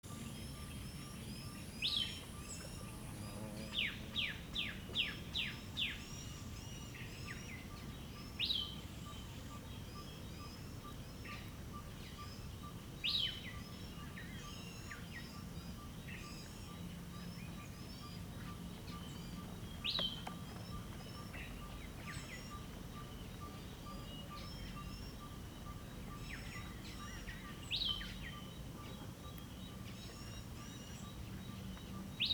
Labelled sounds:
Black-backed Puffback (Dryoscopus cubla)
- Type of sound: song
- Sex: male
- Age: adult
- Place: Dududu (near Emahlathini), Ugu District Municipality, KwaZulu-Natal, South Africa
- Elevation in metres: 240
- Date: 2023-12-21 09:00